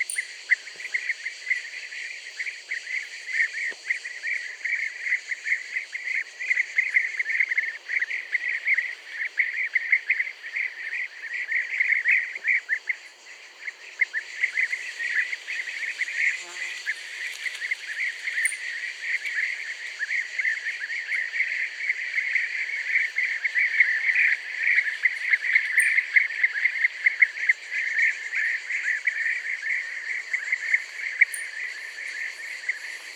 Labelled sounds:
European Bee-eater (Merops apiaster)